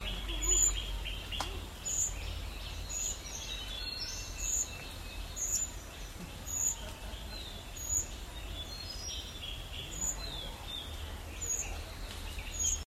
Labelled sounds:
Tickell's Blue Flycatcher (Cyornis tickelliae)
- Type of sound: begging call, call
- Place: Baduraliya Bus Stand (near Kamburawala), Kalutara, Western Province, Sri Lanka
- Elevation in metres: 30
- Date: 2020-04-24 10:00